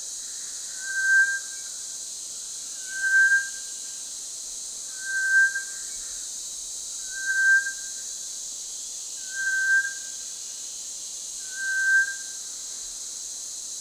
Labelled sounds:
East Coast Boubou (Laniarius sublacteus)
- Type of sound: song